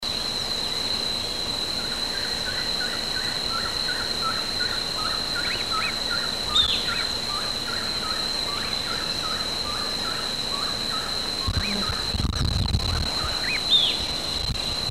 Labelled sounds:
Chestnut Wood Quail (Odontophorus hyperythrus)
- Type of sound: song
- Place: Reserva La Forzosa (Vereda Roble arriba), Anori, Antioquia, Colombia
- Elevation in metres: 1800
- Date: 2000-06-05 07:00